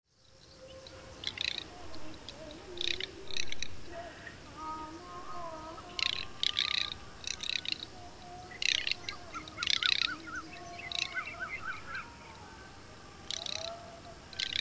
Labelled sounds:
Garganey (Spatula querquedula)
- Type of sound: call
- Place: Yelahanka Kere, Karnataka, India
- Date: 2019-04-10 6:01